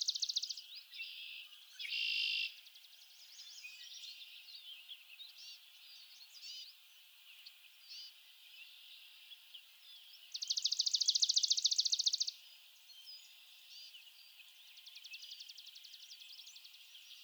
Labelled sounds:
Swamp Sparrow (Melospiza georgiana)
- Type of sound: song